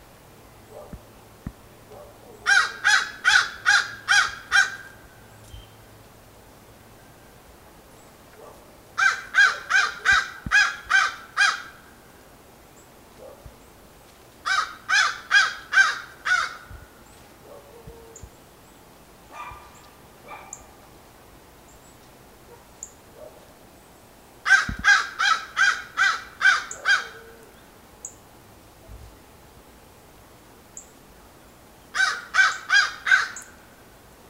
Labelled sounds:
American Crow (Corvus brachyrhynchos)
- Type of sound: call